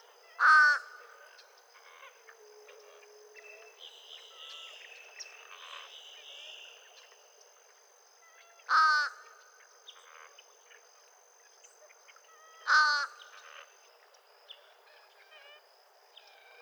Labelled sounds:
Fish Crow (Corvus ossifragus)
- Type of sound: call